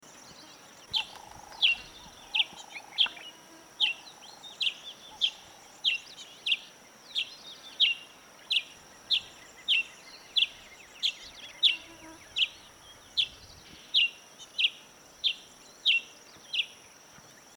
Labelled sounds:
Yellow-spotted Bush Sparrow (Gymnoris pyrgita)
- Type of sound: song
- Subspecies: pyrgita
- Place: Chaimu Crater, Tsavo West NP, Kenya
- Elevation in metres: 900
- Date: 2017-04-02 17:30
- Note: ID not 100%, based on similarity with XC392980